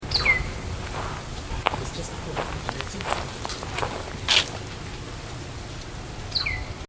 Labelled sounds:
Sandstone Shrikethrush (Colluricincla woodwardi)
- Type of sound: call
- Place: Ubirr, Kakadu National Park, Northern Territory, Australia
- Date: 2023-08-12 17:00
- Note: Calls were more varied but too hard to capture above human racket